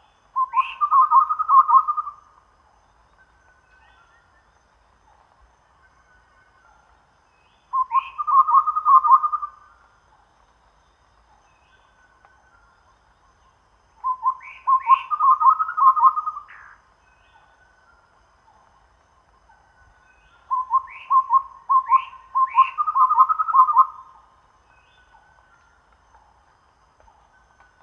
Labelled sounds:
Chestnut-rumped Babbler (Stachyris maculata)
- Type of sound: song